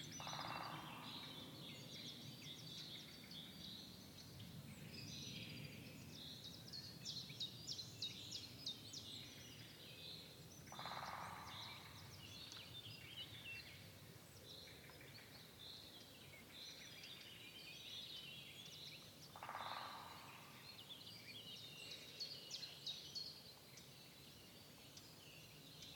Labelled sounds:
Great Spotted Woodpecker (Dendrocopos major)
- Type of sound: drumming